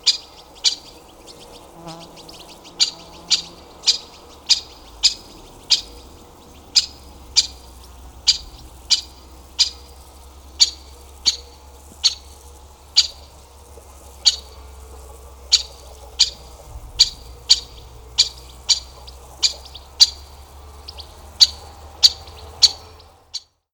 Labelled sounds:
Great Spotted Woodpecker (Dendrocopos major)
- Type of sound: call